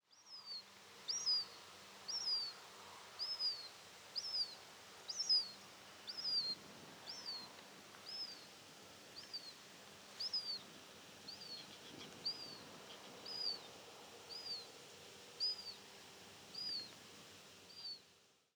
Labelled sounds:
Western Marsh Harrier (Circus aeruginosus)
- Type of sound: flight call
- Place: Vadstena Municipality, Östergötland County, Sweden
- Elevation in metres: 90
- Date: 2023-08-02 16:35